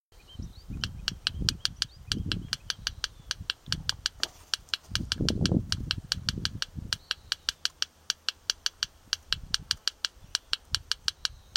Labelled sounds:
Yellow Rail (Coturnicops noveboracensis)
- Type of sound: song
- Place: Colpitt Lake (near Williams Lake), Cariboo, British Columbia, Canada
- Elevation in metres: 890
- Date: 2013-06-10 10:30